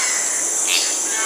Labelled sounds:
Black-tailed Tityra (Tityra cayana)
- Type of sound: call
- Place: Sani Lodge, Sucumbíos, Ecuador
- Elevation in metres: 240
- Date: 2019-05-19 14:30